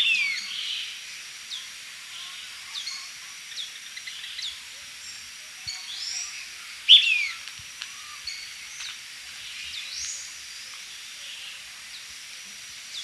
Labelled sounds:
Tropical Pewee (Contopus cinereus)